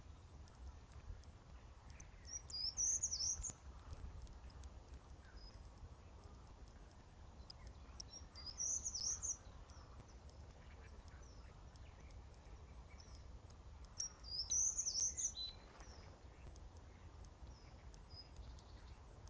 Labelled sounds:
Short-toed Treecreeper (Certhia brachydactyla)
- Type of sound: song
- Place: Zonhoven, Limburg, Vlaanderen, Belgium
- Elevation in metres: 30
- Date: 2017-03-11 09:00